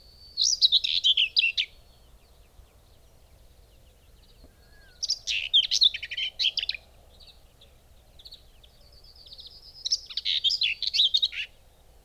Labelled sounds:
Common Whitethroat (Curruca communis)